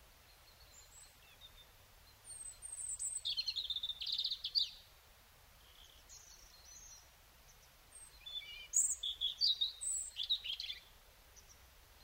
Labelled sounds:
European Robin (Erithacus rubecula)
- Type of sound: song